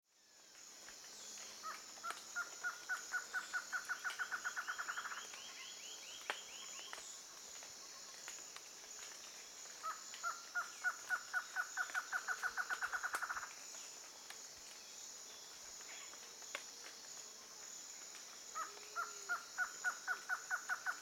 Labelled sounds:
Natterer's Slaty Antshrike (Thamnophilus stictocephalus)
- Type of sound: song
- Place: Borba, Amazonas, Brazil
- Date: 2009-07-16